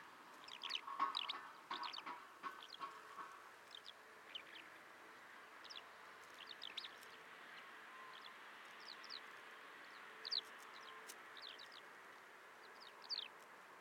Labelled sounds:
Eurasian Skylark (Alauda arvensis)
- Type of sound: call
- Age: adult
- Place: Arrondissement de Tournai-Mouscron (near Tournai), Hainaut, Wallonia, Belgium
- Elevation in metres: 50
- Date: 2020-10-23 10:00